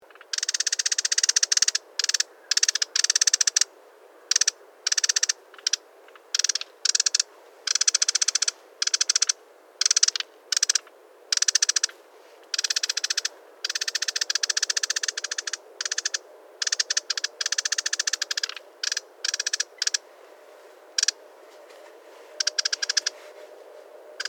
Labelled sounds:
Wrentit (Chamaea fasciata)
- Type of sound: call
- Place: Patrick's Point State Park, Humboldt Co., California, United States
- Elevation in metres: 5
- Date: 2009-01-14 15:00